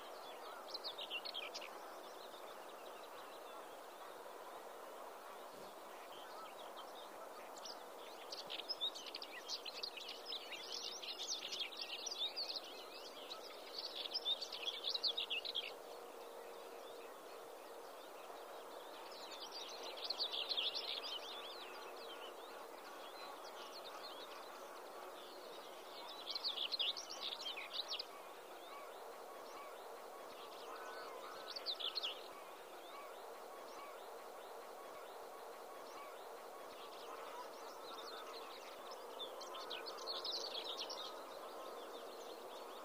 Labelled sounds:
Common Whitethroat (Curruca communis)
- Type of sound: song